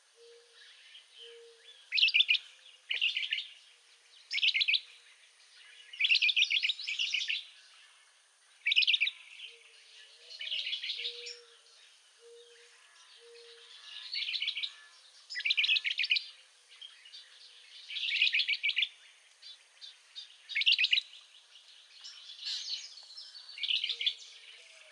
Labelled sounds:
Crissal Thrasher (Toxostoma crissale)
- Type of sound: call